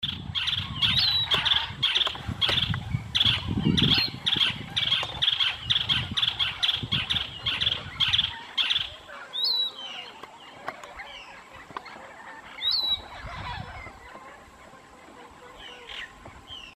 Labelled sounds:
White-bearded Flycatcher (Phelpsia inornata)
- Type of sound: song
- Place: Municipio de Orocué, departamento de Casanare, Colombia
- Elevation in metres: 150
- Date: 2017-03-22 09:30